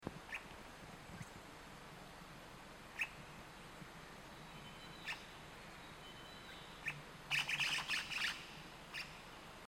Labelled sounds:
Crimson Rosella (Platycercus elegans)
- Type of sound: call
- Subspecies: elegans
- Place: Wirrawilla Rainforest walk, Toolangi, Victoria, Australia
- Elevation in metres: 650
- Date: 2016-01-03 12:00
- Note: A pair of birds calling from the ground then while flying away